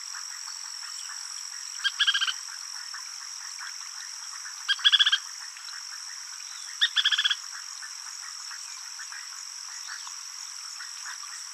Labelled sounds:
Dark-breasted Spinetail (Synallaxis albigularis)
- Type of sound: song
- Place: Parroquia Timbara (Ciclo Ruta - Zamora Chinchipe), Ecuador
- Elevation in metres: 1000
- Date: 2014-12-29 16:30